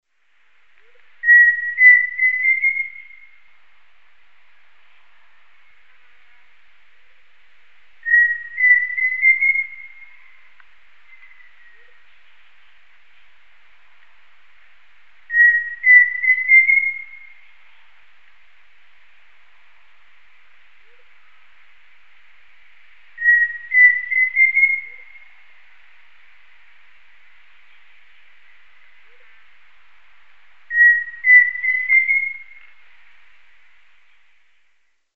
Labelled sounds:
Pheasant Cuckoo (Dromococcyx phasianellus)
- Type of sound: song
- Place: Chapada Guimaraes, MG, Brazil
- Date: 1992-09-12